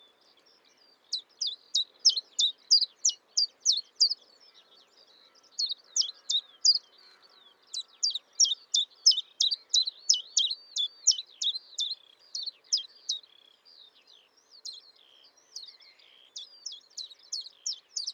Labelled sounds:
Common Chiffchaff (Phylloscopus collybita)
- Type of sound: fluttering call, song
- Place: Villepreux, Yvelines, Île-de-France, France
- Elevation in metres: 80
- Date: 2020-03-17 07:00